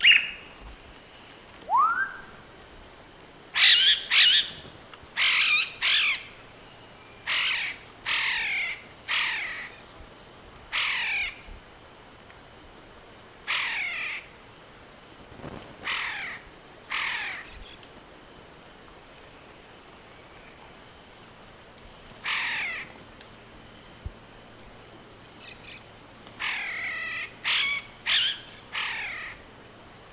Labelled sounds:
Black-capped Donacobius (Donacobius atricapilla)
- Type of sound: call